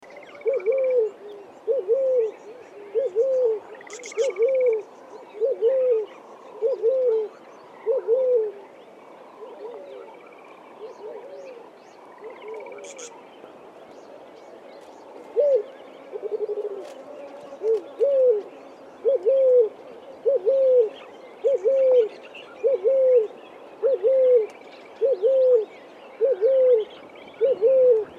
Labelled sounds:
Mourning Collared Dove (Streptopelia decipiens)
- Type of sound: song
- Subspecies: perspicillata
- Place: nr Simba Lodge, Tarangire NP, Babati, Manyara Region, Tanzania
- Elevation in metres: 1000
- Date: 2017-10-29 09:43